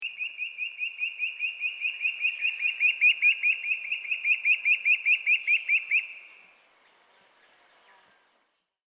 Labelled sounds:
Guianan Puffbird (Notharchus macrorhynchos)
- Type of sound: song
- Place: Mozeskreek area, W Suriname, Suriname
- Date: 2014-03-11 10:30
- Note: Song not completely recorded